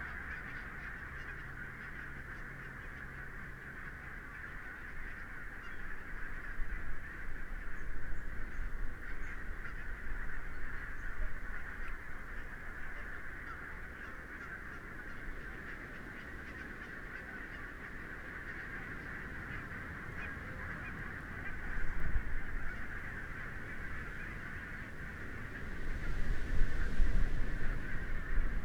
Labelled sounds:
Barnacle Goose (Branta leucopsis)